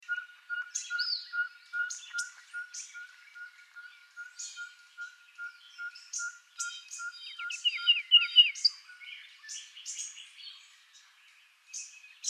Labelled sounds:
Colima Pygmy Owl (Glaucidium palmarum)
- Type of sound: song
- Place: Reserva Ecológica Sierra de San Juan--La Noria, Nayarit, Mexico
- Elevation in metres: 1300
- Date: 2019-04-26 09:56
- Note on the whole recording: RPB on the pygmy-owl; heavily edited for voices etc., no intervals accurate